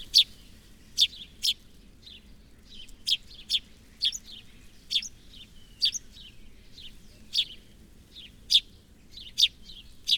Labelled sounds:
Eurasian Tree Sparrow (Passer montanus)
- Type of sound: call